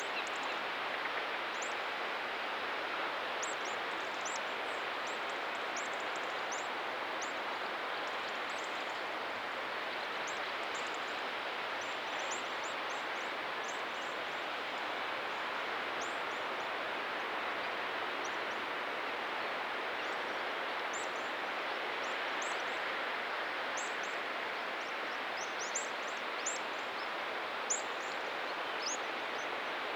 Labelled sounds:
European Rock Pipit (Anthus petrosus)
- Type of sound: flight call
- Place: Île-de-Sein, Finistère, Bretagne, France
- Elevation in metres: 0
- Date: 2019-10-07 09:00